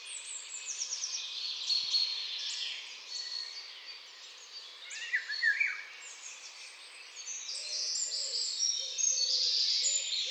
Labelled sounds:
Eurasian Golden Oriole (Oriolus oriolus)
- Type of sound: song